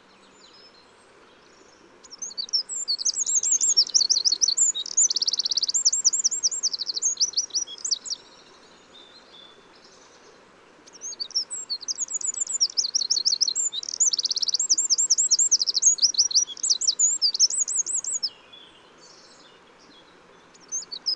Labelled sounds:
Eurasian Wren (Troglodytes troglodytes)
- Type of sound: song